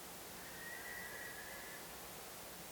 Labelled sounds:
Western Barn Owl (Tyto alba)
- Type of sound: nocturnal flight call
- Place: Amersfoort, Amersfoort, Utrecht, Netherlands
- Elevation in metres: 30
- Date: 2020-03-16 01:30